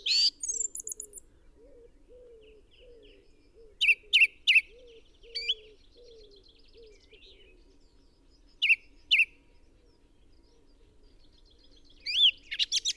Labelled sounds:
Song Thrush (Turdus philomelos)
- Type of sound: song